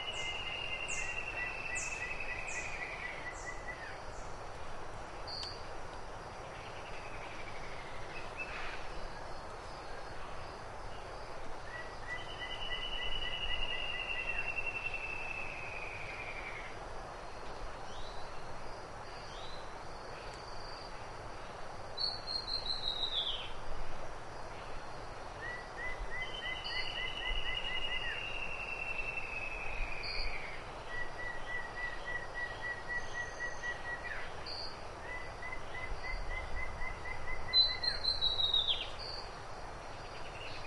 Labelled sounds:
Southern Chestnut-tailed Antbird (Sciaphylax hemimelaena)
- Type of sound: song